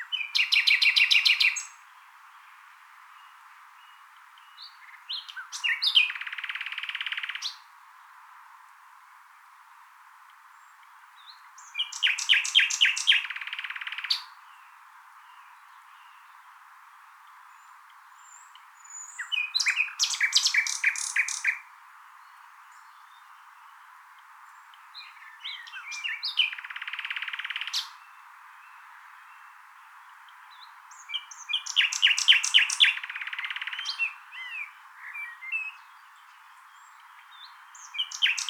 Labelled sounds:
Common Nightingale (Luscinia megarhynchos)
- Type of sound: song